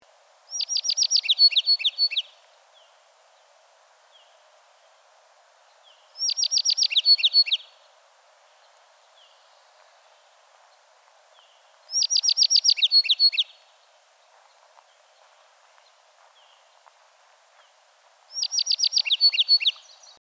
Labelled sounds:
Yellow-eyed Junco (Junco phaeonotus)
- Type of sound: song
- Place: Barfoot Junction, Cochise Co., Arizona, United States
- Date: 2009-05-20 08:00